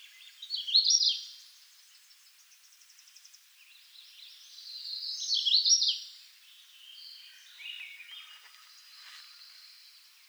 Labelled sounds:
Magnolia Warbler (Setophaga magnolia)
- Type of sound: song